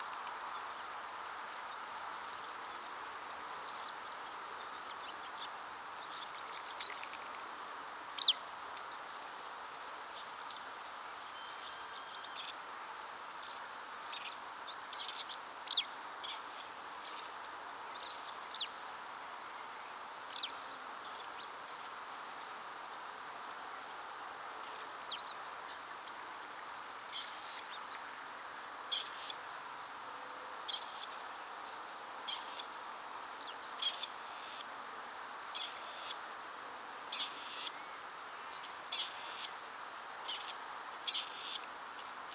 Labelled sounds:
Tawny Pipit (Anthus campestris)
- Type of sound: flight call